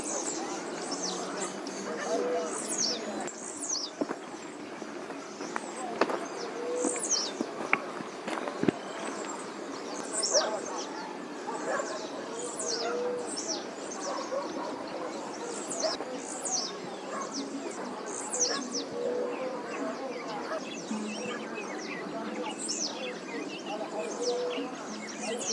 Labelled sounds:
White-tipped Dove (Leptotila verreauxi)
- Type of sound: song
- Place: Jaen, Cajamarca, Peru
- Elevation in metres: 350
- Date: 2006-09-17 16:30